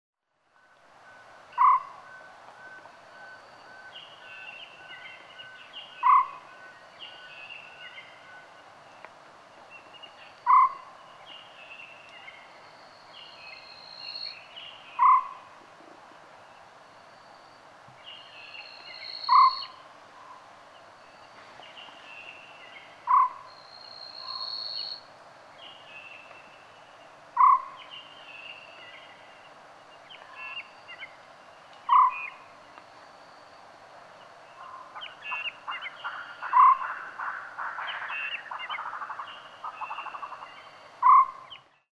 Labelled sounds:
African Scops Owl (Otus senegalensis)